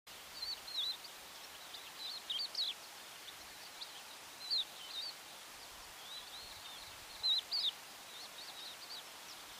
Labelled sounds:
Crested Lark (Galerida cristata)
- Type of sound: call
- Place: corredor del guadaíra, sevilla, andalucía, Spain
- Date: 2015-09-20